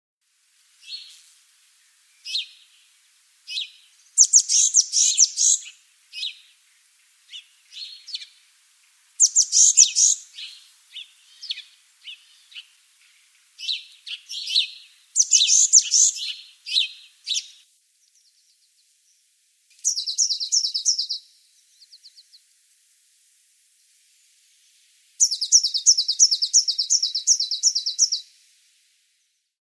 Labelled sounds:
Eurasian Blue Tit (Cyanistes caeruleus)
- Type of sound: call, song
- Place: Laarne, East Flanders, Flemish Region, Belgium
- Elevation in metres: 10
- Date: 2007-04-11 10:00
- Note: Locatie: Kalken dorp, tuin in woongebied